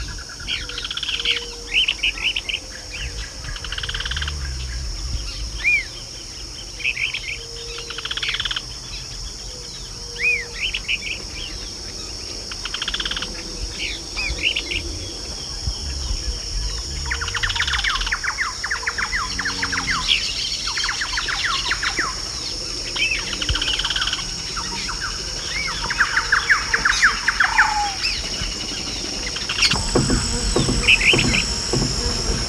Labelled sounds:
Large Elaenia (Elaenia spectabilis)
- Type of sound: song